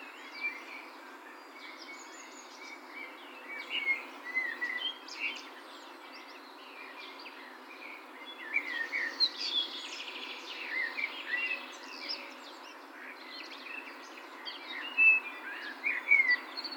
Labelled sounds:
Common Blackbird (Turdus merula)